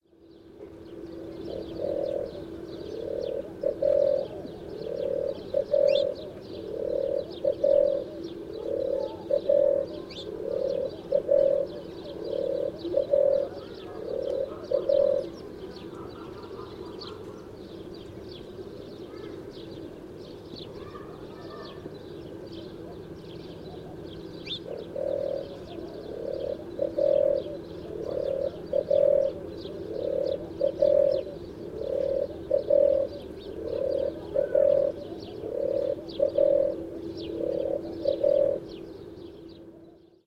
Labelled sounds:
European Turtle Dove (Streptopelia turtur)
- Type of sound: song
- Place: Abu Simbel, Egypt
- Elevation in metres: 180
- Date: 2010-05-16 07:00